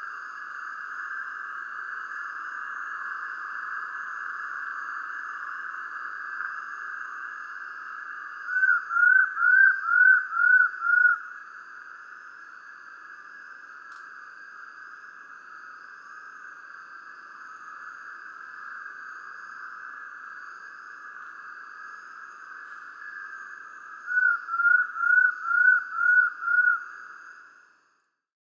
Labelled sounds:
Fasciated Antshrike (Cymbilaimus lineatus)
- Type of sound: song